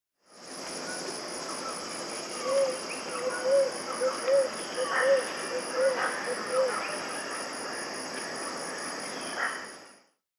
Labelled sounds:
Claret-breasted Fruit Dove (Ptilinopus viridis)
- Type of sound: song
- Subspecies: pectoralis
- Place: Saporkren, Waigeo Selatan, Kabupaten Raja Ampat, Papua Barat, Indonesia
- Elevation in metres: 200
- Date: 2019-08-26 16:00